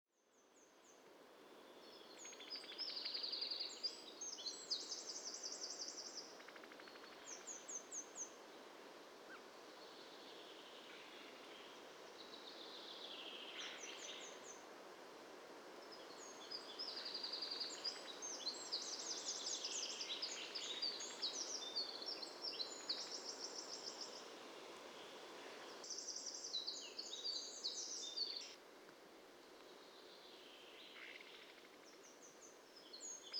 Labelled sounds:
Hazel Grouse (Tetrastes bonasia)
- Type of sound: alarm call
- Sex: female
- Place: Sätra, Undenäs, Västergötland, Sweden
- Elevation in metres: 110
- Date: 2016-06-10 10:56
- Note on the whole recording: Alarm call female with chicks. Sam as XC343474 but up 3db